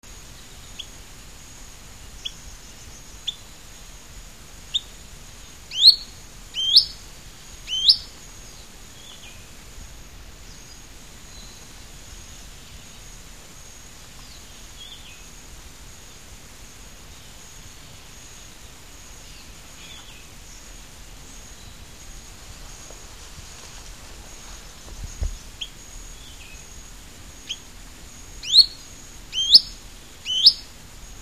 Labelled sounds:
Grey-crowned Flatbill (Tolmomyias poliocephalus)
- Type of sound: call
- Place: About 1.5 km north of El Porvenir. El Porvenir, Beni Biological Station (Beni)., Bolivia
- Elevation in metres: 200
- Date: 1995-02-09